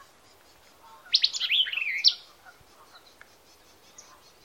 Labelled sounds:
White-eyed Vireo (Vireo griseus)
- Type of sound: song
- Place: Trustom NWR, South Kingstown, Washington County, Rhode Island, United States
- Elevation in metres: 5
- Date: 2015-05-16 14:30
- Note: Recorded with Canon EOS Rebel T3i built-in mic. Filtered for noise and slightly amplified with Audacity. Habitat: Typical shrubby successional habitat for this species. Behavior: Seemed to be establishing territory, flying from tree to tree and singing. Conditions: Slightly cloudy, calm afternoon